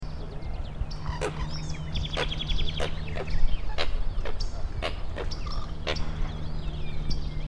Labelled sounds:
American Coot (Fulica americana)
- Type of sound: call?
- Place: Cerro de la Conejera (Bogota), Colombia
- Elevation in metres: 2600
- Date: 2008-02-22 17:10
- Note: Near Bogota. Hmmm...a swamp with coots, just like home!